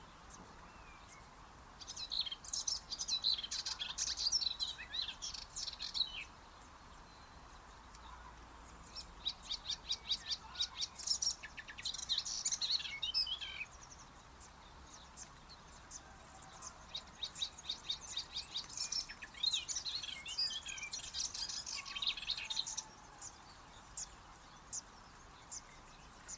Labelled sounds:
Melodious Warbler (Hippolais polyglotta)
- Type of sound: song